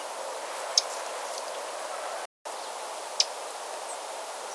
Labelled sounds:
Lincoln's Sparrow (Melospiza lincolnii)
- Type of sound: call
- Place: Cosumnes River Preserve, south of Sacramento, California, United States
- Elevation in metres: 10
- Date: 2022-10-27 08:25